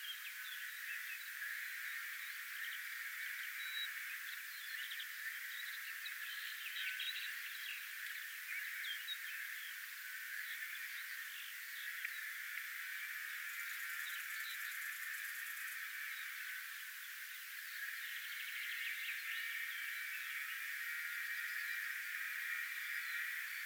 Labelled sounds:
Eurasian Skylark (Alauda arvensis)
- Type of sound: flight call